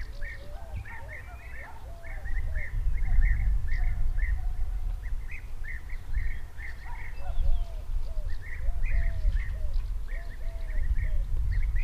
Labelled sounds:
European Bee-eater (Merops apiaster)
- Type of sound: flight call